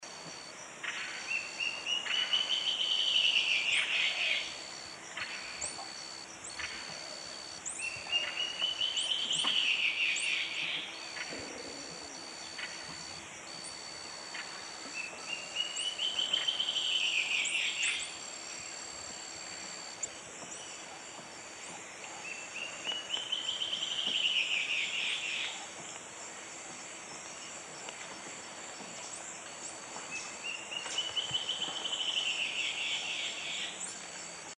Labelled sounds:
Band-tailed Antbird (Hypocnemoides maculicauda)
- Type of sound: song
- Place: Rio Bararati, Apuí, Amazonas, Brazil
- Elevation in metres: 111
- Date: 2008-03-09 9:00
- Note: DCB 615-7B